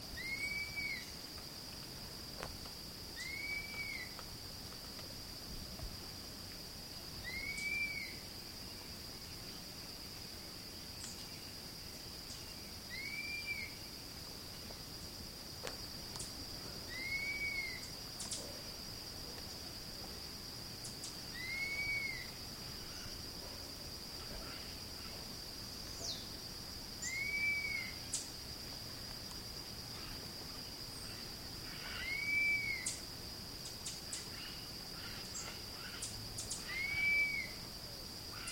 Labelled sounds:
Dusky-capped Flycatcher (Myiarchus tuberculifer)
- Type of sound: song
- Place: Ricaurte, RN La Planada, Narino, Colombia
- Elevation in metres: 2000
- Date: 2004-08-08 10:05